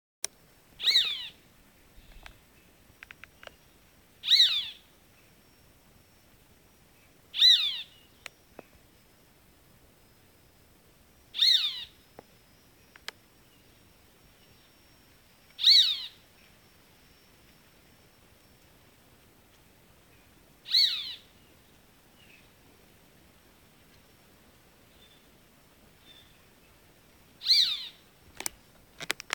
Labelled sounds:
Roadside Hawk (Rupornis magnirostris)
- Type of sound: song
- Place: riacho da Onça-Pão de Açúcar-Alagoas-Brasil, Brazil
- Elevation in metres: 300
- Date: 2012-04-05 10:49
- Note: carijó. dois individuos gritavam naquele momento